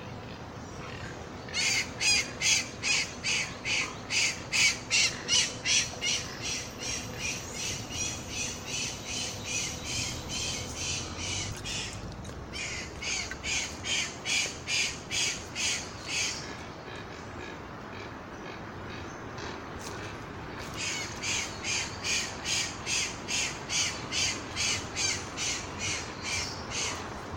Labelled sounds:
Yellow-headed Caracara (Milvago chimachima)